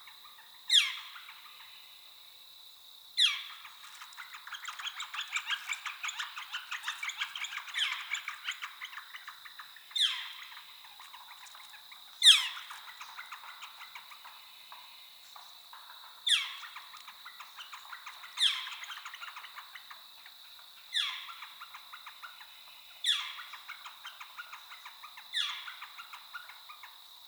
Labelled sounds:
Northern Flicker (Colaptes auratus)
- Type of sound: call